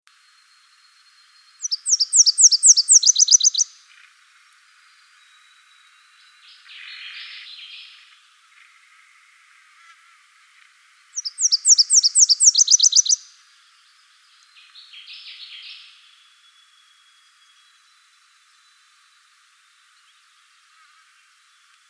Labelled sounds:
Nashville Warbler (Leiothlypis ruficapilla)
- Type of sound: song
- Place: Sax-Zim Bog, St. Louis Co., Minnesota, United States
- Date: 2007-06-13 08:35